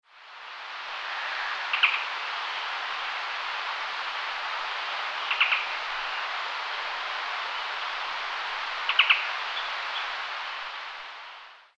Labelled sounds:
Ochre-flanked Tapaculo (Eugralla paradoxa)
- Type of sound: song
- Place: PN Lanin-Termas de Epulafquen, Neuquen, Argentina
- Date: 2002-01-25